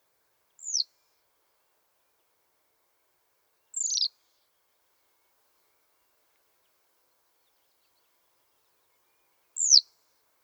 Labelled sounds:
Western Yellow Wagtail (Motacilla flava)
- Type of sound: call